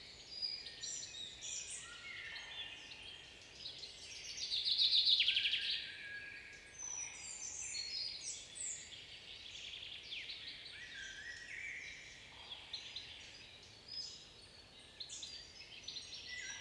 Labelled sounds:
Common Chaffinch (Fringilla coelebs)
- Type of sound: song